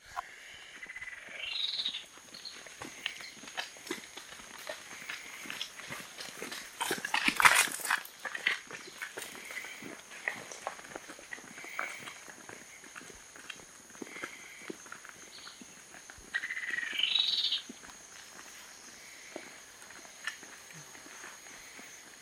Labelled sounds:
Rusty-winged Antwren (Herpsilochmus frater)
- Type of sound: song
- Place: Hatun Sumaku (near Guamani), Cantón Archidona, Napo, Ecuador
- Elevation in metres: 1500
- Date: 2022-10-05 06:04